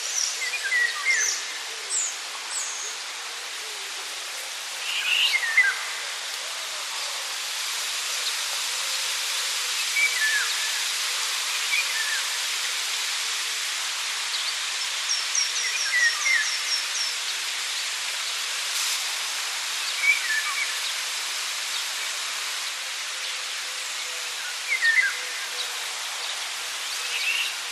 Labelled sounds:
Eurasian Golden Oriole (Oriolus oriolus)
- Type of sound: song
- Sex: male
- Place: Mareuil-sur-Lay-Dissais, Vendée, Pays de la Loire, France
- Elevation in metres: 10
- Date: 2020-07-28 08:30
- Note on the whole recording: In the poplars by the river